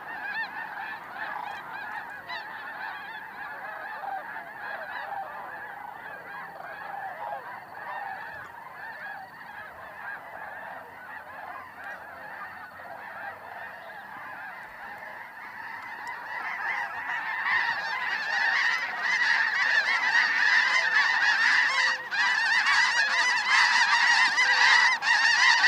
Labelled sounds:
Snow Goose (Anser caerulescens)
- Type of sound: flight call